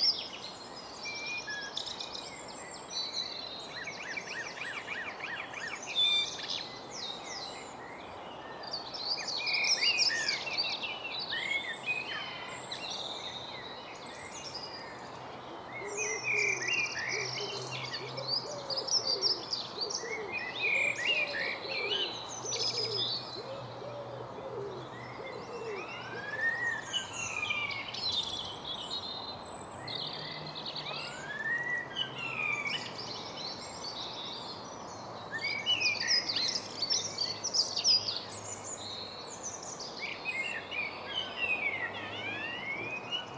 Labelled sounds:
Common Blackbird (Turdus merula)